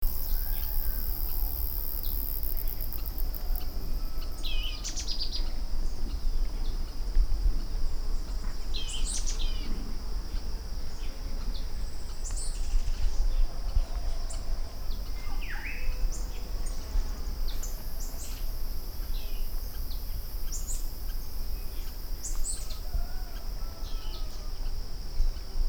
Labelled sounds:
Orange-bellied Euphonia (Euphonia xanthogaster)
- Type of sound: song
- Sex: male
- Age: adult
- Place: Distrito Metropolitano de Quito, Pichincha, Parroquia Nanegalito, Nueva Granada, Hacienda Los Yumbos, Ecuador
- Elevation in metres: 1600
- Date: 2021-10-17 10:34